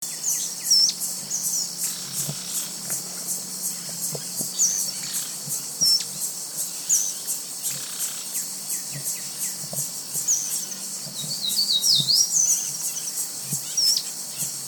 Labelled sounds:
Grey-bellied Spinetail (Synallaxis cinerascens)
- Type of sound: call
- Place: Monte Alegre, Telêmaco Borba, Paraná, Brazil
- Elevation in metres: 850
- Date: 2015-02-26 07:00
- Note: FCF01389 - Fonoteca Casa da Floresta